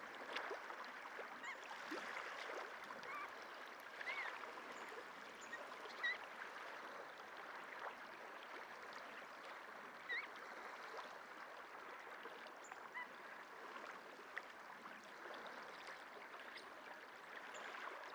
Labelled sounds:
Bar-tailed Godwit (Limosa lapponica)
- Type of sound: call